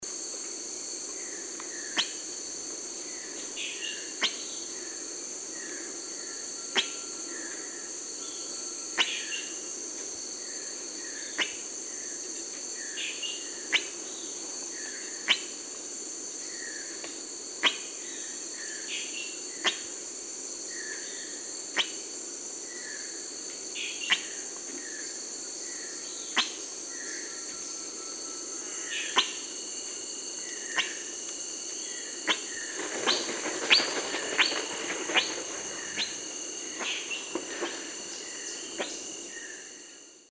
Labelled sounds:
Razor-billed Curassow (Mitu tuberosum)
- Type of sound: alarm call
- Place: Pousada Thaimaçu. Rio São Benedito, Brazil
- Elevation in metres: 180
- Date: 2003-04-11 17:09